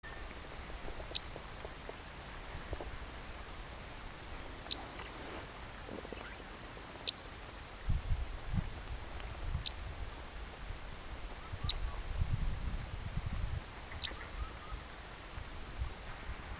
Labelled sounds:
Chestnut-eared Bunting (Emberiza fucata)
- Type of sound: call
- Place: Khasanskiy rayon, Primorskiy kray, Russian Federation
- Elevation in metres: 130
- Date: 2015-05-27 08:00